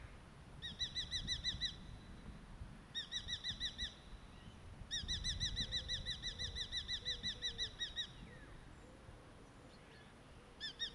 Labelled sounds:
Eurasian Hobby (Falco subbuteo)
- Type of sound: flight call
- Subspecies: subbuteo
- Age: juvenile
- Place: Gmina Ceków-Kolonia (near Bystrek), Kalisz County, Greater Poland Voivodeship, Poland
- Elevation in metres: 110
- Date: 2022-07-24 08:00
- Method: in the hand
- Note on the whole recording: It's seems that bird vocalised in reaction to me. It flying around me on relatively big high and vocalised stronger as I approached group of trees in the field. Breaks in the recording are noise removed. In the original, they lasted from several to several dozen seconds